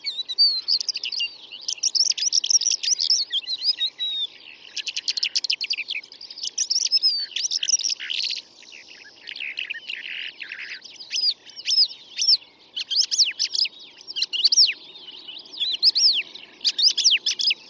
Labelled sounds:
Calandra Lark (Melanocorypha calandra)